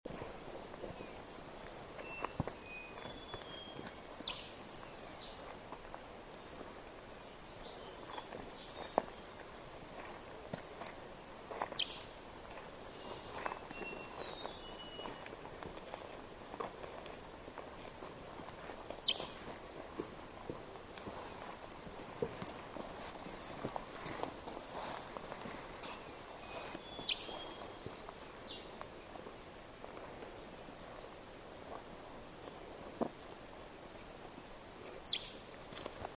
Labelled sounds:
Papuan Grassbird (Cincloramphus macrurus)
- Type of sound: call
- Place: Bailey bridge, below Tari Gap, Southern Highlands, Papua New Guinea
- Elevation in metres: 2500
- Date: 2013-07-14 10:00
- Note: Subspecies presumably wahgiensis here, the usual loud "churp" type calls which may even be the song, quite distinct from Tawny Grassbird